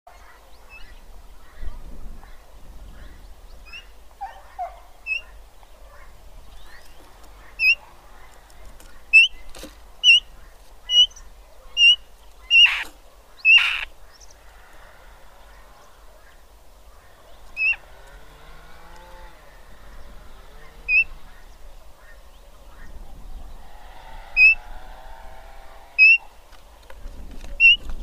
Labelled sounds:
Black-winged Kite (Elanus caeruleus)
- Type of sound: call, flight call
- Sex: female, male
- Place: espartinas, sevilla, andalucía, Spain
- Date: 2017-01-07